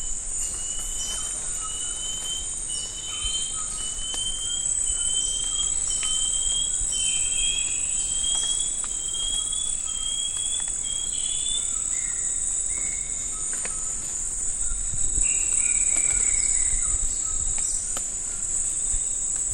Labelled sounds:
Banded Antbird (Dichrozona cincta)
- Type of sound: song